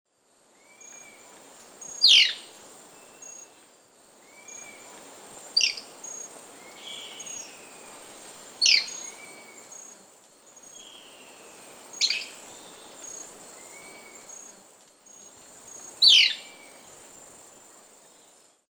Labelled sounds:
White-bearded Manakin (Manacus manacus)
- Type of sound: call, calls of males at lek
- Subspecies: leucochlamys
- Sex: male
- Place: Pichincha: W of Pedro Vicente Maldonado, Ecuador
- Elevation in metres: 500
- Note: Moore et al. 2013: Bird Sounds of Ecuador DVD Some intervals shortened, edited